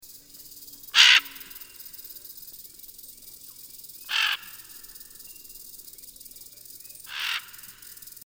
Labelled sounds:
Scarlet Macaw (Ara macao)
- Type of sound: call
- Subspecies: macao
- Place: Yasuní Research Station, Parque Nacional Yasuní, Orellana, Ecuador
- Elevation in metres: 250
- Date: 2011-01-13 07:50
- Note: calls from a single bird in flight; recorded from the canopy tower